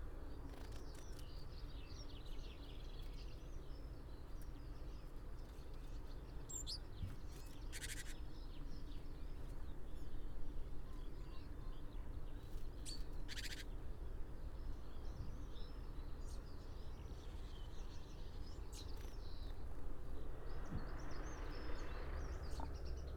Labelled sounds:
Great Tit (Parus major)
- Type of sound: call